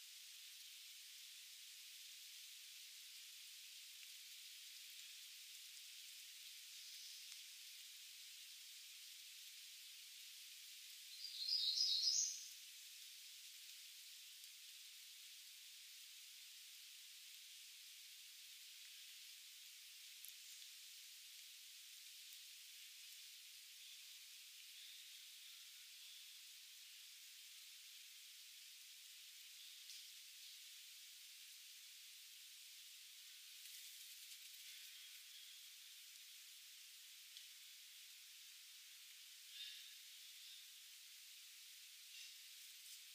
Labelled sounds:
Black-throated Grey Warbler (Setophaga nigrescens)
- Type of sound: song